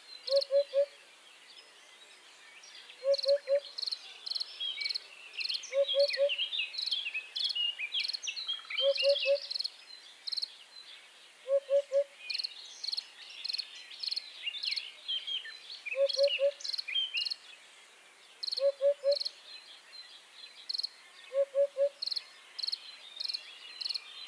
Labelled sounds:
Eurasian Hoopoe (Upupa epops)